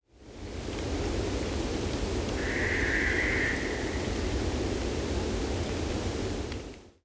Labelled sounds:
Australian Masked Owl (Tyto novaehollandiae)
- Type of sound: call
- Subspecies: castanops
- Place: Lune River, Huon Valley Council, Tasmania, Australia
- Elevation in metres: 50
- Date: 2020-11-19 04:30